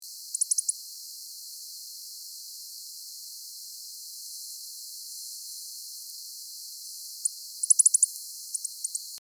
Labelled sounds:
Costa's Hummingbird (Calypte costae)
- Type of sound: call
- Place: Catalina State Park, Pima Co., Arizona, United States
- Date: 2008-02-23 09:55
- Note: calls from a male as it alighted on the top of a tree, and again as it took off; heavy water noise filtered out